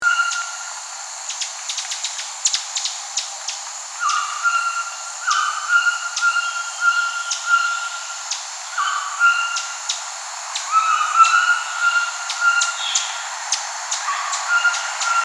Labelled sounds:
Fiery Topaz (Topaza pyra)
- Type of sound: call
- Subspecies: amaruni
- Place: Yasuní Research Station, Parque Nacional Yasuní, Orellana, Ecuador
- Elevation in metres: 280
- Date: 2008-01-09 07:10
- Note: calls from a young male foraging at and defending flowers high in a tree